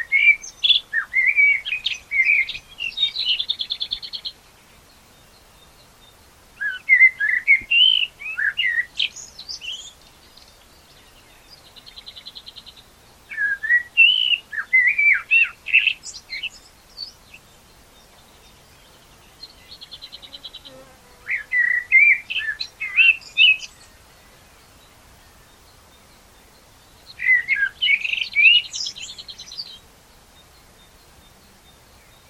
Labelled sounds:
Common Blackbird (Turdus merula)
- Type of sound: song